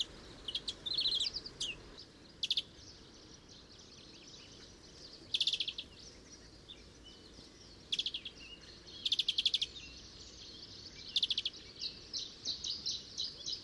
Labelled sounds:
European Greenfinch (Chloris chloris)
- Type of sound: song